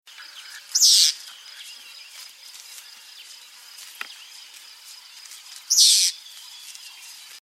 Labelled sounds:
Yellow-billed Oxpecker (Buphagus africanus)
- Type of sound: call
- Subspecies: africanus
- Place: Kruger NP, South Africa
- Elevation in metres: 300
- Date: 2009-12-24 5:49